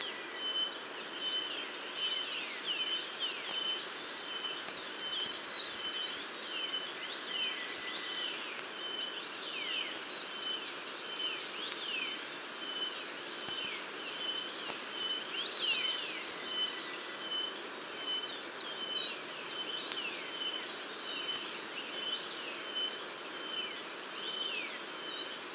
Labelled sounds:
Taiwan Bush Warbler (Locustella alishanensis)
- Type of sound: song